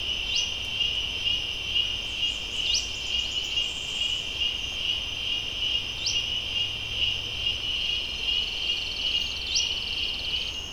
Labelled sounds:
Plain Xenops (Xenops minutus)
- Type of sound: call, song
- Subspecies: minutus
- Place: Parque Nacional Iguazu: Sendero Macuco, Argentina
- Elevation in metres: 190
- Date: 2022-12-07 08:37